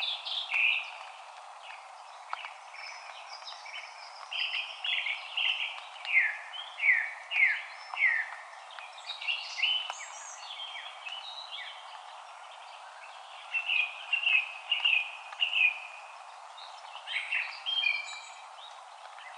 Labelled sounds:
Song Thrush (Turdus philomelos)
- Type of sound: song